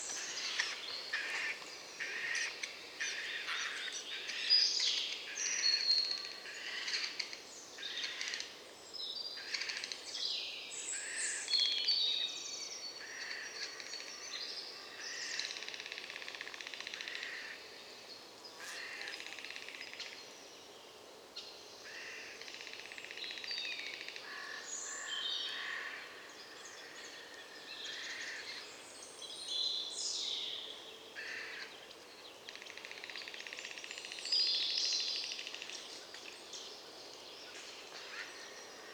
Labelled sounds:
Eurasian Jay (Garrulus glandarius)
- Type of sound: bill snapping, call, interactions, mimicry, mimicry/imitation, various calls
- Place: Ville-d'Avray, Hauts-de-Seine, Île-de-France, France
- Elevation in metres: 130
- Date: 2020-03-27 05:00